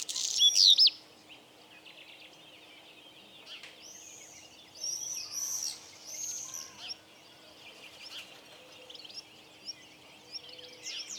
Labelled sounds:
Black Redstart (Phoenicurus ochruros)
- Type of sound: song